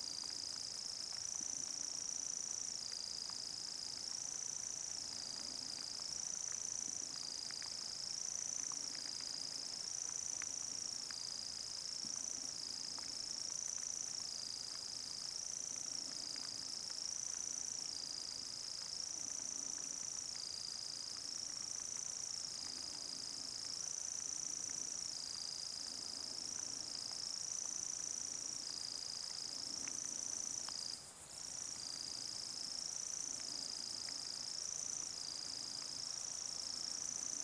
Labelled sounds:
Common Grasshopper Warbler (Locustella naevia)
- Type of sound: song